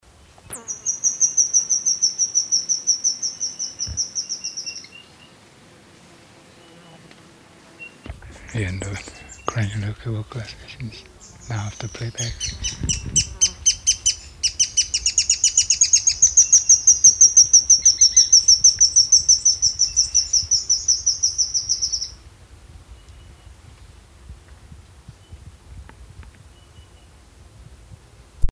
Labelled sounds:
Streak-capped Spinetail (Cranioleuca hellmayri)
- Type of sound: call, calls
- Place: Magdalena: San Lorenzo ridge, Sierra Nevada de Santa Marta, Colombia
- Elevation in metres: 2580
- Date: 2007-02-04 10:40